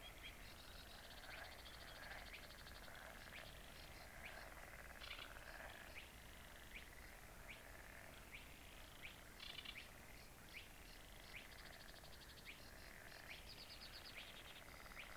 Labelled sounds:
Baillon's Crake (Zapornia pusilla)
- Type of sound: song